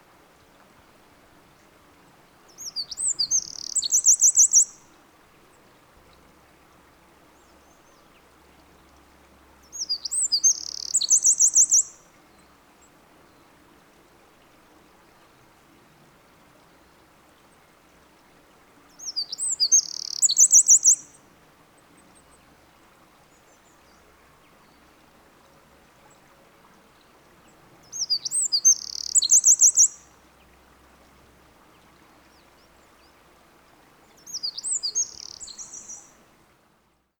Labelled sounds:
Eurasian Wren (Troglodytes troglodytes)
- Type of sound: song